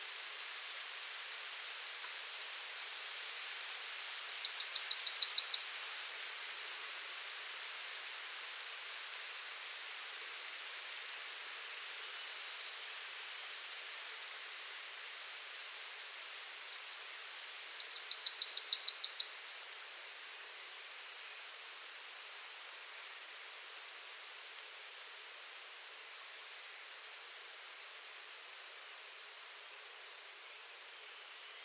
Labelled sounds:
Yellowhammer (Emberiza citrinella)
- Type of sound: song